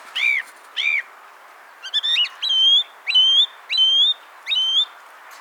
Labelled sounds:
Song Thrush (Turdus philomelos)
- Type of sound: song
- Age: adult
- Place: De Held, Groningen, Netherlands
- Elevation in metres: 10
- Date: 2022-05-10 19:30